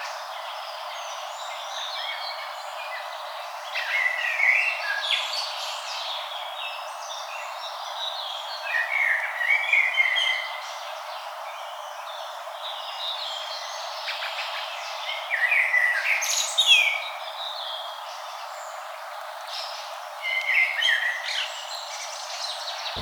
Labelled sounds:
Common Blackbird (Turdus merula)
- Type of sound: song